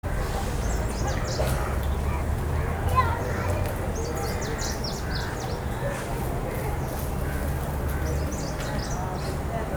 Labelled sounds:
Green Warbler (Phylloscopus nitidus)
- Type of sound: song
- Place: Bardez (near Calangute), North Goa, Goa, India
- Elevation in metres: 10
- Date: 2014-11-16 14:30